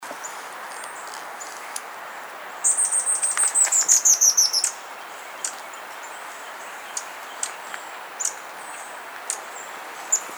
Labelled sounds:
Buff-bellied Hummingbird (Amazilia yucatanensis)
- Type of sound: call, song, chase call
- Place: Bluebonnet Swamp, East Baton Rouge Parish, Louisiana, United States
- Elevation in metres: 10
- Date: 2016-01-08 07:00